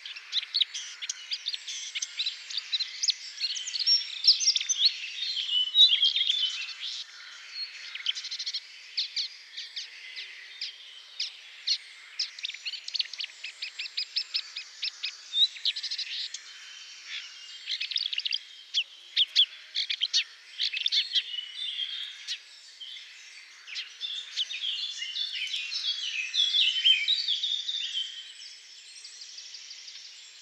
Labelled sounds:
Marsh Warbler (Acrocephalus palustris)